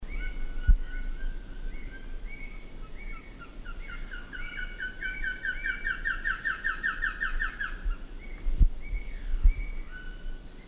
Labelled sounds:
Buff-throated Woodcreeper (Xiphorhynchus guttatus)
- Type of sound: song
- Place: São Gabriel da Cachoeira, Amazonas, Brazil
- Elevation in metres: 70
- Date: 1998-12-17 07:10
- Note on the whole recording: right bank of rio Negro - igapó forest